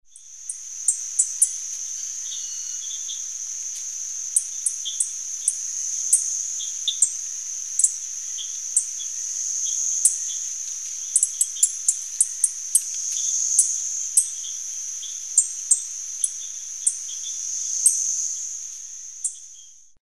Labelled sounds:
Three-striped Warbler (Basileuterus tristriatus)
- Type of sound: call
- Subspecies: daedalus
- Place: Pichincha: Mindo area, Ecuador
- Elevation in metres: 1400
- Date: 1997-08-15